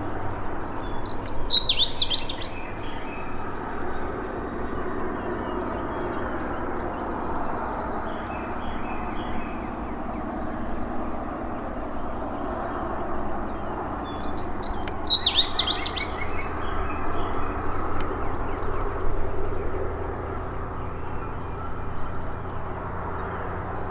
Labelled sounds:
Louisiana Waterthrush (Parkesia motacilla)
- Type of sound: song